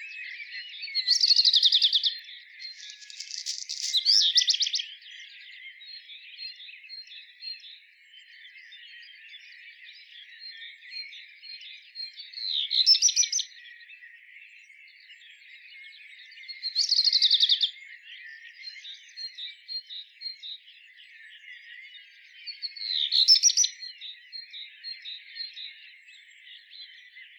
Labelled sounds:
Black Redstart (Phoenicurus ochruros)
- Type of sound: song